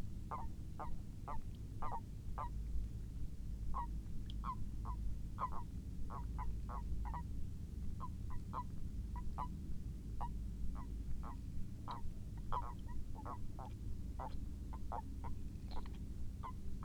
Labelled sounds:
Common Toad (Bufo bufo)
- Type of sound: advertisement call